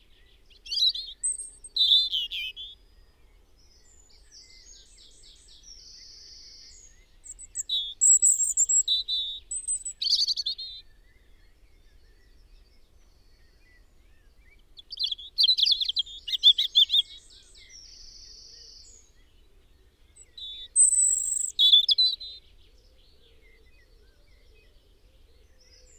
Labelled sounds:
European Robin (Erithacus rubecula)
- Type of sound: song